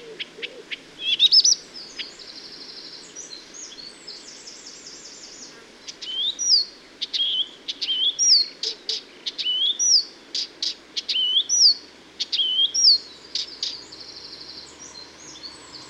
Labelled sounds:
Blyth's Reed Warbler (Acrocephalus dumetorum)
- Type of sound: song